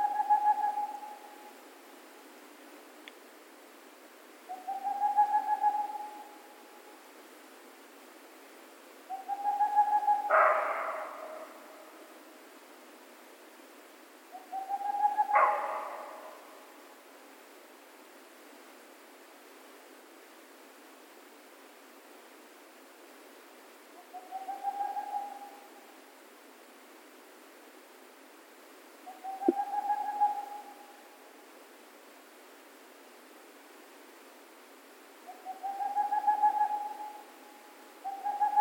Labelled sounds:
Boreal Owl (Aegolius funereus)
- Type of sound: song